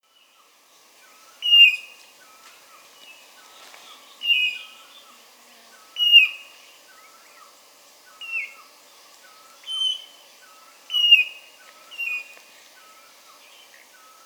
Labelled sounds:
Silver-breasted Broadbill (Serilophus lunatus)
- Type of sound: call
- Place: Huay Laeng Royal Project, Wiang Kaen District, Chiang Rai, Thailand
- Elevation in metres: 1170
- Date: 2023-02-18 16:15
- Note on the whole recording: I believed the pair were just 20m above me hidden in canopy in mixed forest of pine, oak, chestnut along the ridge line